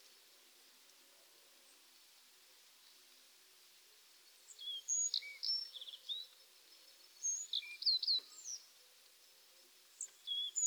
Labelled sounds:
Black-faced Bunting (Emberiza spodocephala)
- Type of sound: song